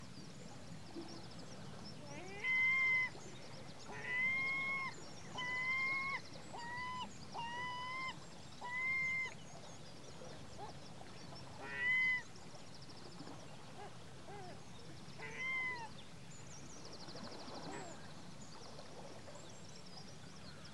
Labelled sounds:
European Herring Gull (Larus argentatus)
- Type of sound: flight call
- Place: Ballyvoge, Cork, County Cork, Ireland
- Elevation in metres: 50
- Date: 2022-05-14 07:30